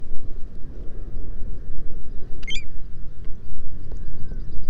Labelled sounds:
American Golden Plover (Pluvialis dominica)
- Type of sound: flight call
- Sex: male
- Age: adult
- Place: Tacumshin Lake (East End), County Wexford, Ireland
- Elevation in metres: 0
- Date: 2022-06-07 13:00